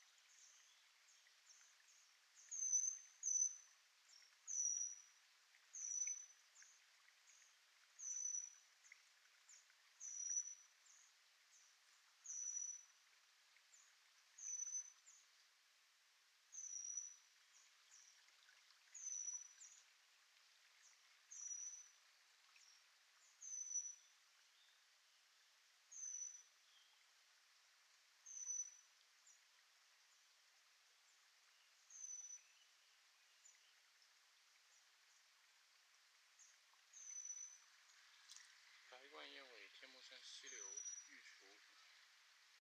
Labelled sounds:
White-crowned Forktail (Enicurus leschenaulti)
- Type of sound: call